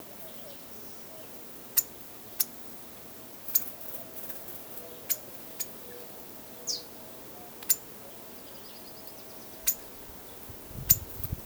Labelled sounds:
Northern Cardinal (Cardinalis cardinalis)
- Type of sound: alarm call, call
- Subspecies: superbus
- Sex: female, male
- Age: adult
- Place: Finisterra, Pima County, Arizona, United States
- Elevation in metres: 950
- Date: 2023-06-19 07:30
- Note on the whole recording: Trimmed and normalized. Light HP filter for wind noise. Two adults recorded giving mostly the 'spit' call with a few of the commoner 'psit' calls mixed in (Pieplow's names, who points out that the spit call is given in aggressive situations.) First recording is of the male; second the female, with some calls from the male mixed in. The spit call was unusual to my ear, closer to a PYRR. VID was obvious, and both birds seemed agitated by my presence. I presume there might be a second-brood nest nearby. Most of the issue from first nestings locally have already fledged